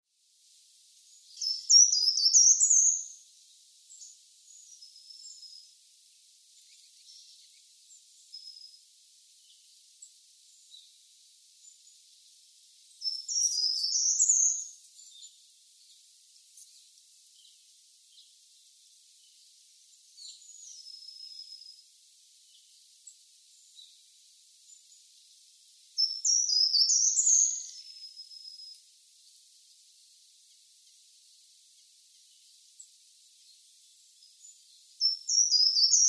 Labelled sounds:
Short-toed Treecreeper (Certhia brachydactyla)
- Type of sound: song
- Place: Zorgvliet, Den Haag, ZH, Netherlands
- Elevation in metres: 4
- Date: 2011-03-06 10:10